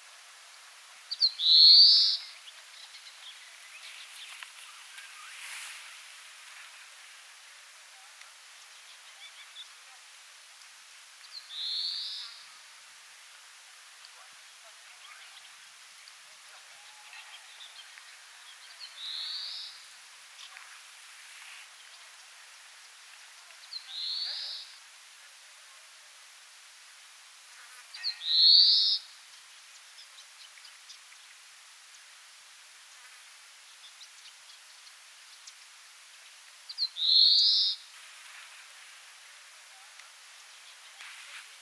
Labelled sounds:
European Greenfinch (Chloris chloris)
- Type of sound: call